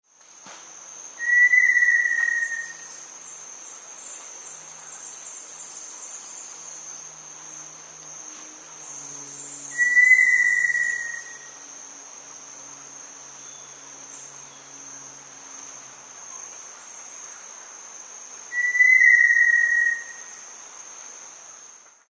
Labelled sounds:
Little Tinamou (Crypturellus soui)
- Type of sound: song
- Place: Reserva Natural Cauquitá, Colombia
- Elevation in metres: 1100
- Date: 2018-12-28 11:30